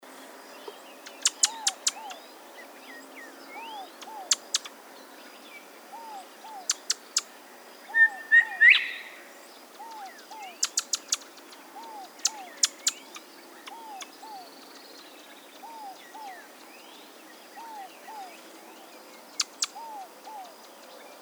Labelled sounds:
Stripe-headed Sparrow (Peucaea ruficauda)
- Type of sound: call, song
- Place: La Paz Department, Honduras
- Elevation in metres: 600
- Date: 2020-08-31 07:00